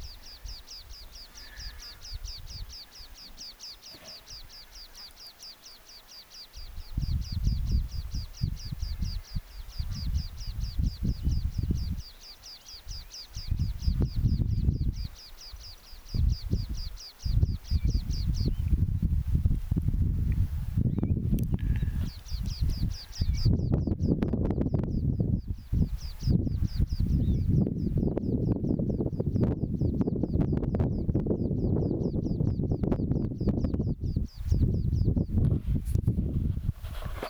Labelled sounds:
Rufous-eared Warbler (Malcorus pectoralis)
- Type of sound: call